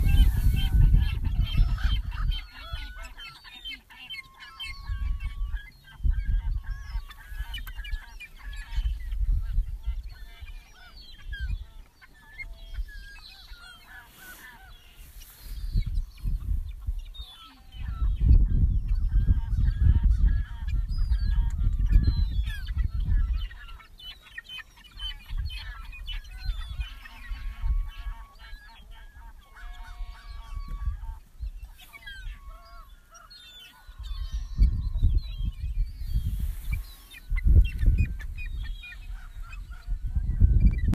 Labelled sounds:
Glaucous Gull (Larus hyperboreus)
- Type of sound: call
- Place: Division No. 10, Subd. A (near Forteau), Division No. 10, Newfoundland and Labrador, Canada
- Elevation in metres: 100
- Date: 2017-01-24 12:06
- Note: Dozens of birds at a landfill